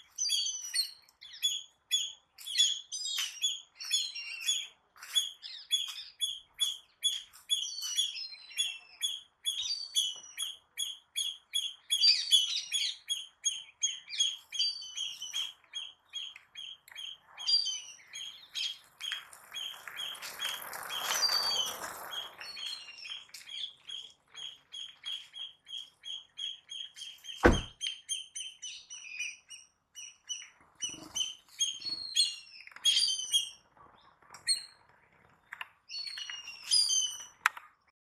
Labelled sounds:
Indian Grey Hornbill (Ocyceros birostris)
- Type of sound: call